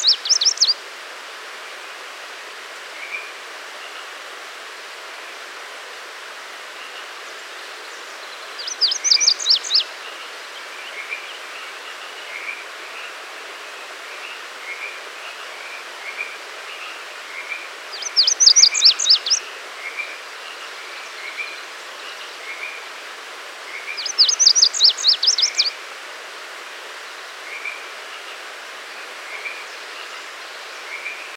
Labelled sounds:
Lazuli Bunting (Passerina amoena)
- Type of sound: song